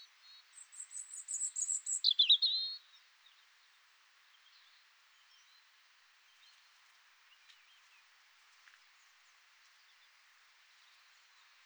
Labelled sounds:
European Robin (Erithacus rubecula)